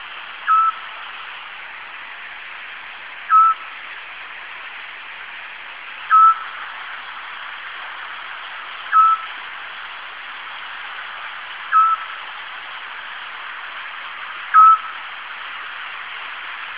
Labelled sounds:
Eurasian Scops Owl (Otus scops)
- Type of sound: song